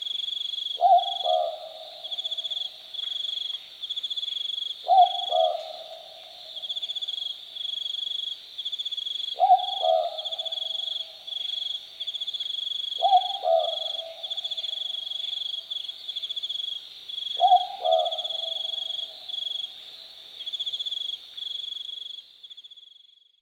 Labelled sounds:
Australian Boobook (Ninox boobook)
- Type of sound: song